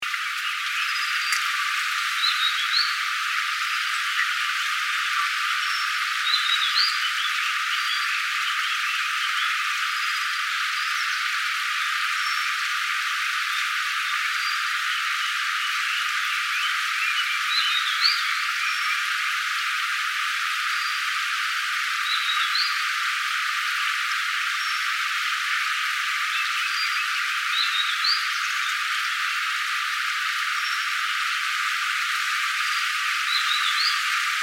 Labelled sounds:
Grey-headed Canary-flycatcher (Culicicapa ceylonensis)
- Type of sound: song
- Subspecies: calochrysea
- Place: Jian Shi, Jiangxi Sheng, China
- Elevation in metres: 1100
- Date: 2014-07-29 06:00